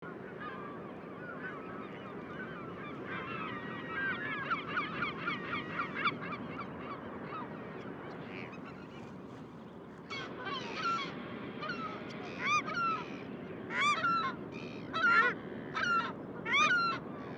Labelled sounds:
Kelp Gull (Larus dominicanus)
- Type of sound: call
- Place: Timaru, Canterbury, New Zealand
- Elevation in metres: 0
- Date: 2013-10-09 19:30